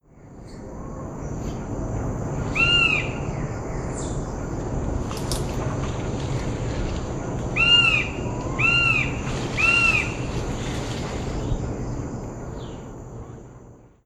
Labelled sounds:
Banded Woodpecker (Chrysophlegma miniaceum)
- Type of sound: song
- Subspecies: malaccense
- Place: Dairy Farm Nature Park, Singapore
- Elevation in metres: 50
- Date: 2015-01-04 08:00